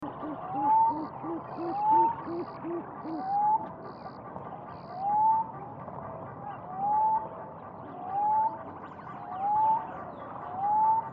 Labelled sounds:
Red-chested Flufftail (Sarothrura rufa)
- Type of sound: call, duet
- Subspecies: rufa
- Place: Wakkerstroom Marsh, Pixley Ka Seme Local Municipality, Eastvaal District Council, Mpumalanga, South Africa
- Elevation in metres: 1800
- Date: 2019-11-05 06:05